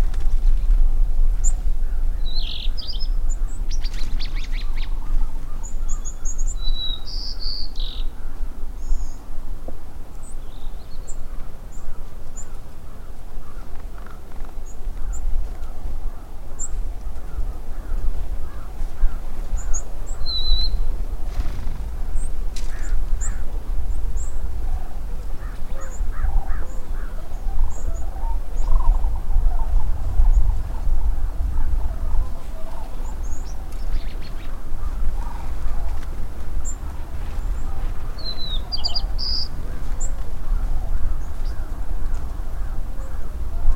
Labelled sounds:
White-crowned Sparrow (Zonotrichia leucophrys)